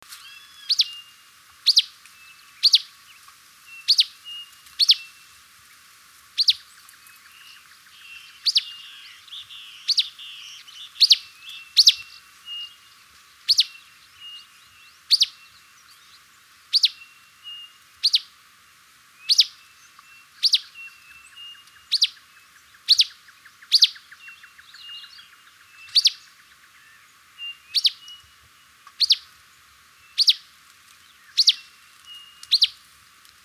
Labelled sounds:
Black-throated Saltator (Saltatricula atricollis)
- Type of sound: call
- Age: adult
- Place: Carlos Chagas, Minas Gerais, Brazil
- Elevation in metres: 280
- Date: 2019-09-21 06:00
- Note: FCF 2778